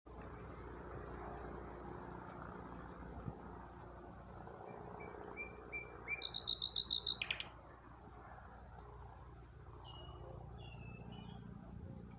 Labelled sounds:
Common Nightingale (Luscinia megarhynchos)
- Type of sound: song
- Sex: male
- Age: adult
- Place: Arrondissement de Chartres (near Saint-Prest), Eure-et-Loir, Centre-Val de Loire, France
- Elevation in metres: 150
- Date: 2021-04-29 16:15
- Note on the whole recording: même individu que xc758113 et très probablement le même individu des enregistrement xc747759 et xc747758